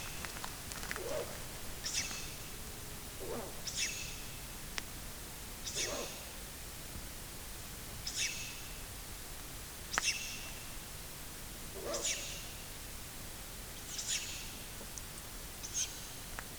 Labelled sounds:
Ural Owl (Strix uralensis)
- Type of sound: alarm call, begging call, call
- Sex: female, uncertain
- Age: adult, juvenile
- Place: Uppland, Sweden
- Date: 2021-07-11 23:48
- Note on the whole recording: The female calls during the first half of the recording. Three recordings of the same individuals are collected in the set Slagugglefamilj juli 2021